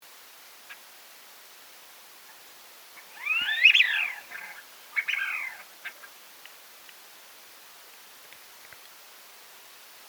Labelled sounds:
Chiloe Wigeon (Mareca sibilatrix)
- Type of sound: song
- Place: Laguna LA4, Meseta Buenos Aires, Santa Cruz, Argentina
- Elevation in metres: 1400
- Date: 2018-02-22 19:00
- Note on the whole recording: Calls at dawn about 80ft away on lagoon in high Patagonian steppe